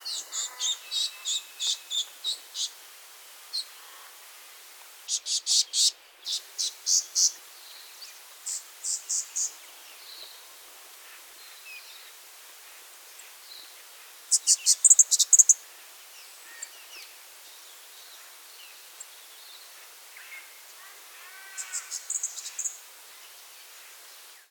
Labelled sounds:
White-browed Scrubwren (Sericornis frontalis)
- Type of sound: alarm call, call
- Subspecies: frontalis
- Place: Abercrombie Caves, New South Wales, Australia
- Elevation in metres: 600
- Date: 2017-02-25 07:30